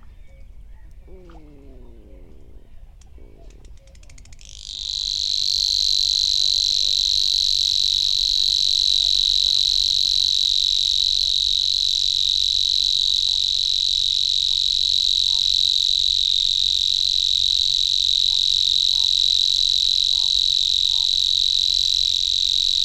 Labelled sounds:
Savi's Warbler (Locustella luscinioides)
- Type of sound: song